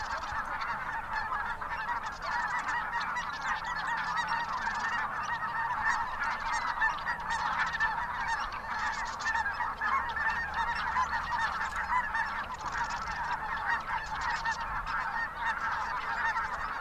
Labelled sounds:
Ross's Goose (Anser rossii)
- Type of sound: call